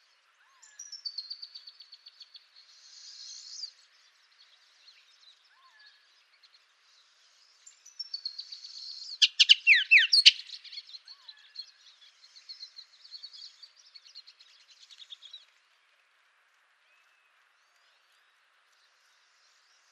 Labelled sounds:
Bullock's Oriole (Icterus bullockii)